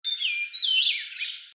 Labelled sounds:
Spot-breasted Wren (Pheugopedius maculipectus)
- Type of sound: song
- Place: La Estanzuela, Monterrey, Nuevo Leon, Mexico
- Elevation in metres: 750
- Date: 2021-04-16 07:30